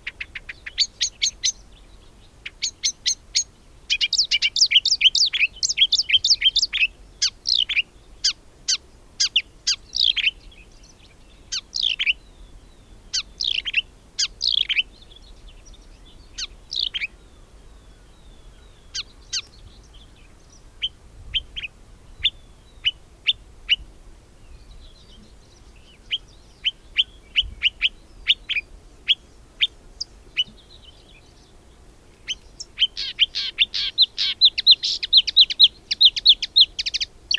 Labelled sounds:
Marsh Warbler (Acrocephalus palustris)
- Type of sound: song